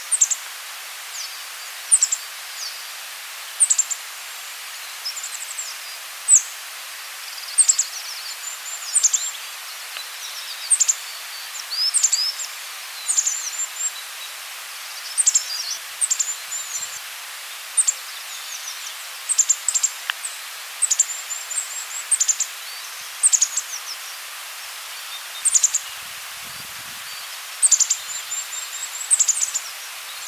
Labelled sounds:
Rock Bunting (Emberiza cia)
- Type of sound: begging call
- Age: adult
- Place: Almanzora (near Bacares), Almería, Andalusia, Spain
- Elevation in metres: 1800
- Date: 2022-04-16 09:30
- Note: Audio filtrado con paso alto, paso bajo y normalizada. Bosque mixto de pinar con álamos, encinas, espinos, nogales. Ave posada en un arbusto muy próximo a lugar de posible construcción de nido